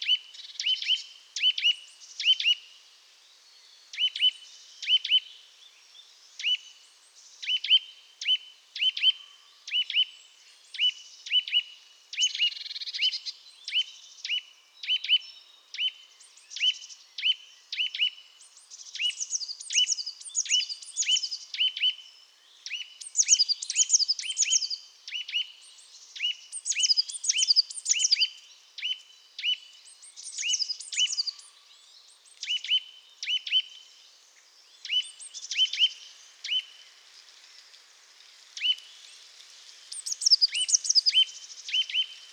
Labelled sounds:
Eurasian Nuthatch (Sitta europaea)